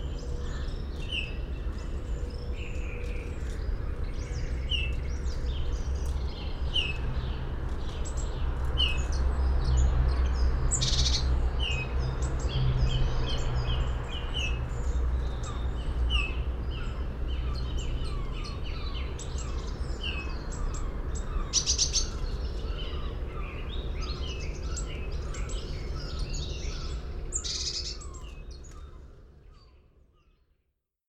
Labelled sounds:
Eurasian Bullfinch (Pyrrhula pyrrhula)
- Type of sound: call